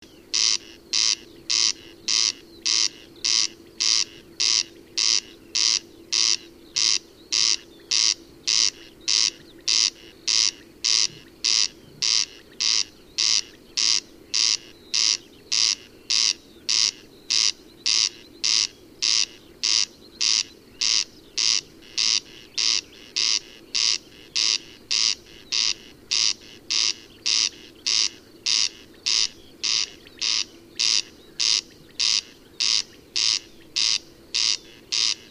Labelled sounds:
Corn Crake (Crex crex)
- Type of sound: song
- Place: Witzwil BE, Switzerland
- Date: 2007-06-10